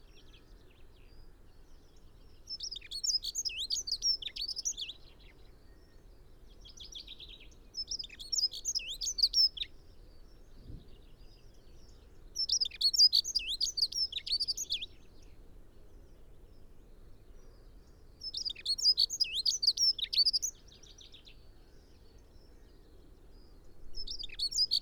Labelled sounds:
Dunnock (Prunella modularis)
- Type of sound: song
- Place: Ryedale District (near West Lutton), North Yorkshire, England, United Kingdom
- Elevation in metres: 90
- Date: 2017-03-05 07:55